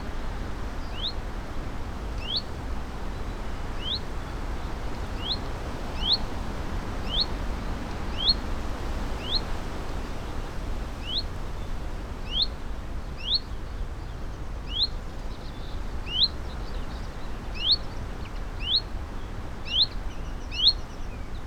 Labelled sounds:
Common Chiffchaff (Phylloscopus collybita)